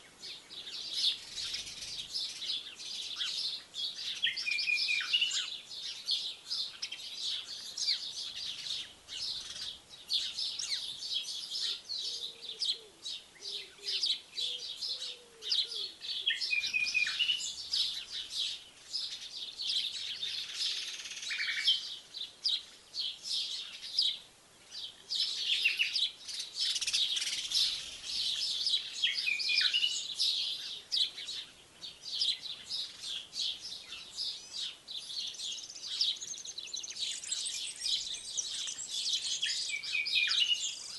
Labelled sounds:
House Sparrow (Passer domesticus)